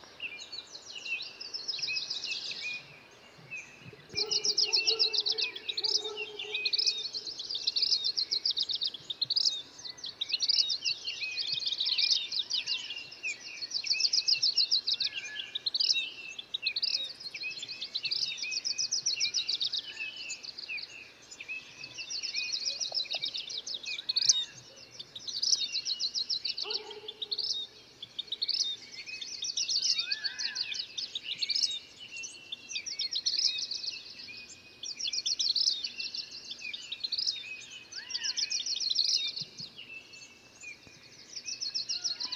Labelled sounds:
Vermilion Flycatcher (Pyrocephalus obscurus)
- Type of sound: dawn song